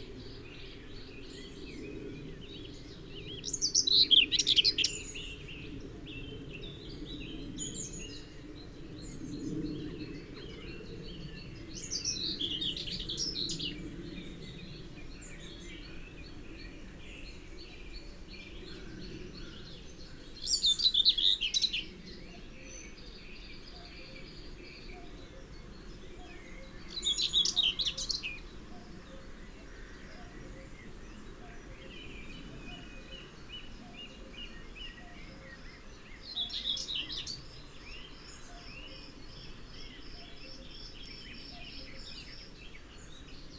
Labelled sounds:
Common Whitethroat (Curruca communis)
- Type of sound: song